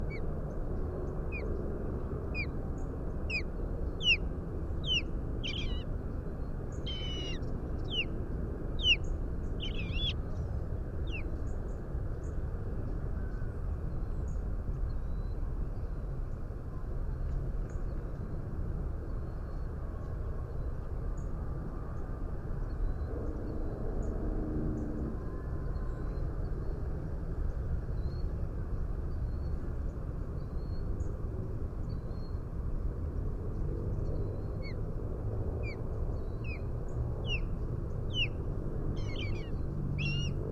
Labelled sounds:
Western Osprey (Pandion haliaetus)
- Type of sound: flight call
- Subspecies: carolinensis
- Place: Mx, Distrito Federal, Xochimilco, Mexico
- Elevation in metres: 2200
- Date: 2015-11-14 11:00